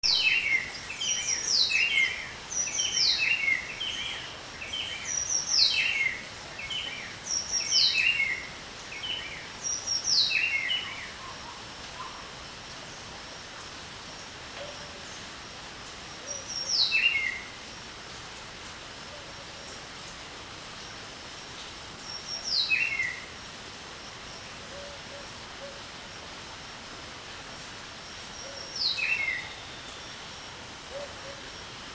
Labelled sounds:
White-breasted Wood Wren (Henicorhina leucosticta)
- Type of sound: song
- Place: Jericó, Antioquia, Colombia
- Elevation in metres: 1500
- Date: 2012-01-10